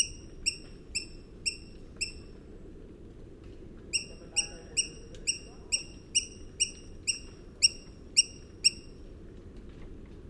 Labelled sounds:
Frances's Sparrowhawk (Accipiter francesiae)
- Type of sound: call